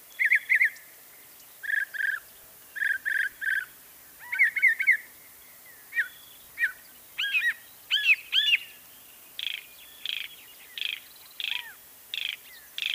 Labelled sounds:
Northern Mockingbird (Mimus polyglottos)